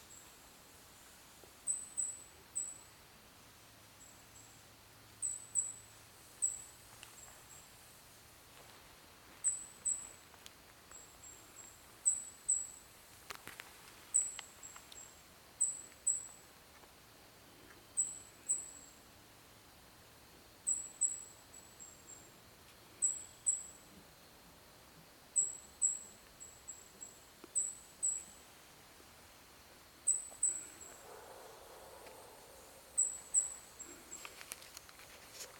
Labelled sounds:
Snowy-browed Flycatcher (Ficedula hyperythra)
- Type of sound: call